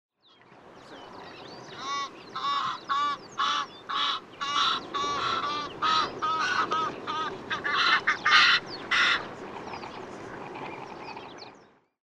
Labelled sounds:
Egyptian Goose (Alopochen aegyptiaca)